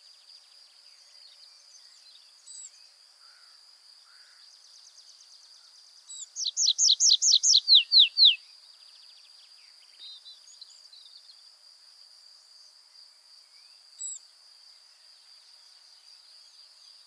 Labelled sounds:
Tree Pipit (Anthus trivialis)